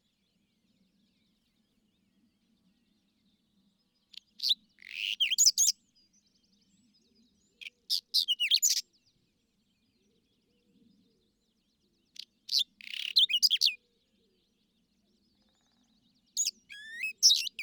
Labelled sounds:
Whinchat (Saxicola rubetra)